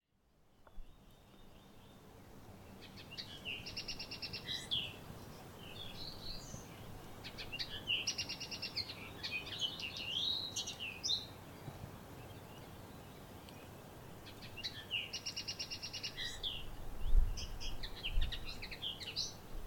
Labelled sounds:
Common Linnet (Linaria cannabina)
- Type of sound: song
- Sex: male
- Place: Civitella del Tronto, TE, Italy
- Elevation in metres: 600
- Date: 2022-04-10 09:30
- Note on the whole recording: Singing from a tv antenna in a tiny garden among buildings